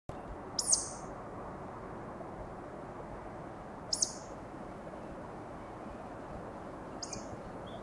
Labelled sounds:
Eurasian Woodcock (Scolopax rusticola)
- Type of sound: flight call
- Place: Oder-Spree (near Spreenhagen), Brandenburg, Germany
- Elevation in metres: 40
- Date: 2015-05-09 04:30